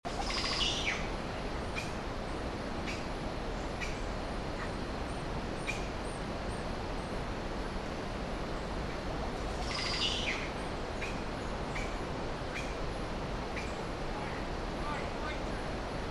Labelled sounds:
Dusky-green Oropendola (Psarocolius atrovirens)
- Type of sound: song
- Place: Satipo, Satipo, Junín, Peru
- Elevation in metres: 1100
- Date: 2016-08-03 06:30